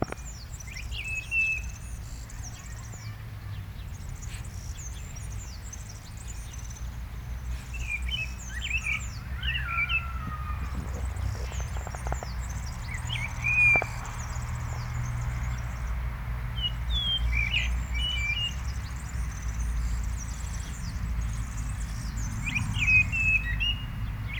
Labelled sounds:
Common Blackbird (Turdus merula)
- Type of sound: song
- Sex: male
- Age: adult
- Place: Baix Llobregat (near Sant Boi de Llobregat), Barcelona, Catalunya, Spain
- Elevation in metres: 40
- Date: 2020-04-09 10:00
- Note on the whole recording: Mirlo grabado reclamando sobre un árbol en una riera, junto a la ciudad. En el mismo árbol habían tres hembras. Varios Serín Verdecillo cantan en la zona. Equipo: Olympus LS-P4